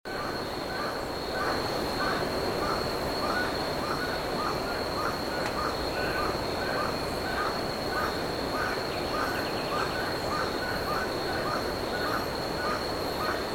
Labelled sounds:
Crimson-rumped Toucanet (Aulacorhynchus haematopygus)
- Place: Reserva Bremen, bosque entresacado y secundarios, Colombia
- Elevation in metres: 1750
- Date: 2001-08-19